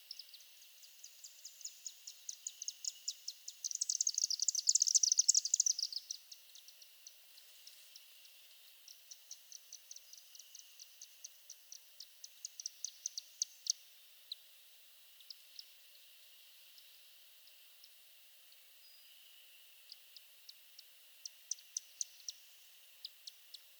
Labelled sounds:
Chimney Swift (Chaetura pelagica)
- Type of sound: flight call